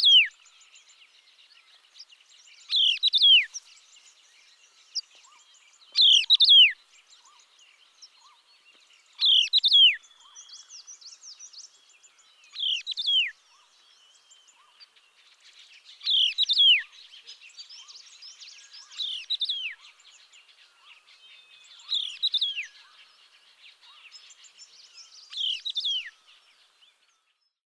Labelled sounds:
Bhutan Laughingthrush (Trochalopteron imbricatum)
- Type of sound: song